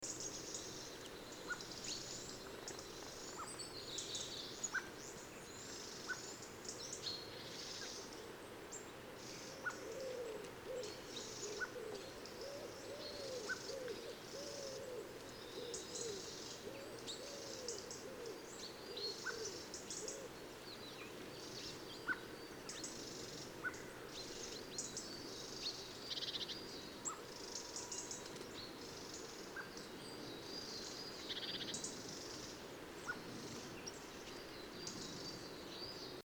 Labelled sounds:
Common Blackbird (Turdus merula)
- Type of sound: call, distress call
- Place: Almö, Almnäs Hjo Västergötland, Sweden
- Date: 2011-08-21 07:08